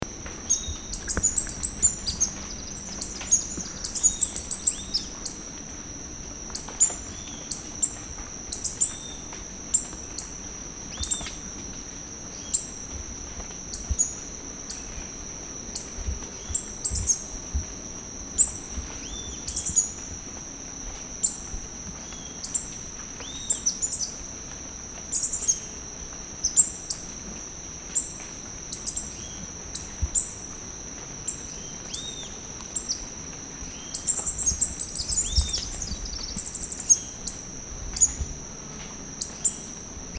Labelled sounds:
Opal-rumped Tanager (Tangara velia)
- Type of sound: call, song
- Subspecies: cyanomelas
- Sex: female, male
- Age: adult
- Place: RPPN Estação Veracel, Porto Seguro-BA, Bahia, Brazil
- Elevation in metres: 80
- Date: 2022-07-01 07:00